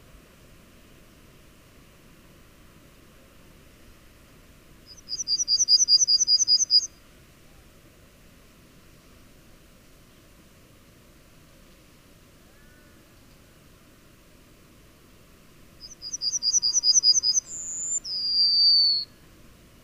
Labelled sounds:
Pine Bunting (Emberiza leucocephalos)
- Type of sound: song